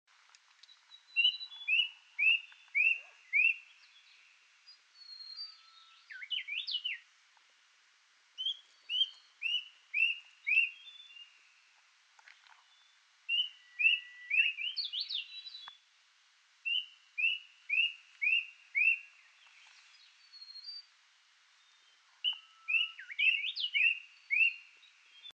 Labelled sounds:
Rusty-breasted Cuckoo (Cacomantis sepulcralis)
- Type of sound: song
- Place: Luzon; Mt. Polis, Philippines
- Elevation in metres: 1900
- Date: 2010-04-12
- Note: Same bird as XC270012, XC270013